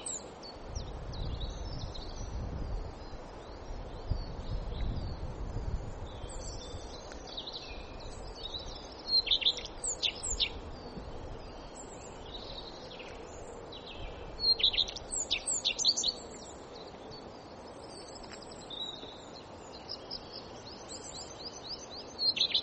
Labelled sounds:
Common Redstart (Phoenicurus phoenicurus)
- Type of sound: song